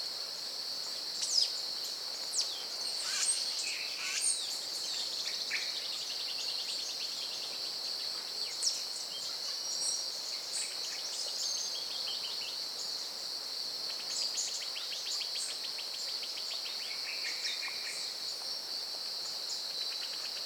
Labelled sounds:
McGregor's Cuckooshrike (Malindangia mcgregori)